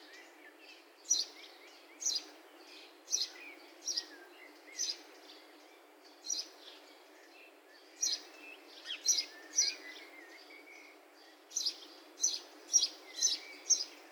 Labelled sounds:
House Sparrow (Passer domesticus)